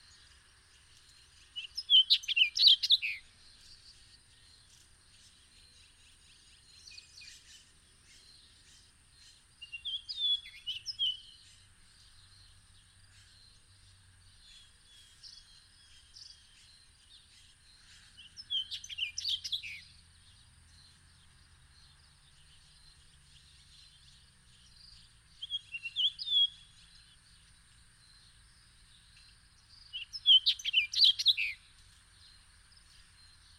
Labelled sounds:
Orchard Oriole (Icterus spurius)
- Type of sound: song
- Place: Privanzas Los Mochis Ahome, Sinaloa, Mexico
- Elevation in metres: 10
- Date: 2019-07-08 08:00